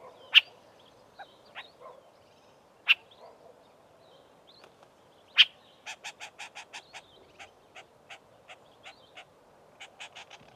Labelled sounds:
Southern Tchagra (Tchagra tchagra)
- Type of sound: call